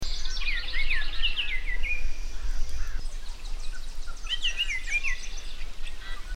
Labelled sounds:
Baltimore Oriole (Icterus galbula)
- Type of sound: song
- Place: 3 km south of Fishing Lake, SK, Canada
- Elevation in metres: 3
- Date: 2013-05-25 06:18